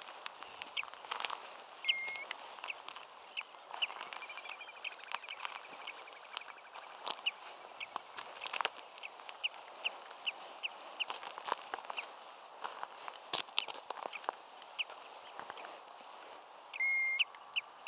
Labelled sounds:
European Golden Plover (Pluvialis apricaria)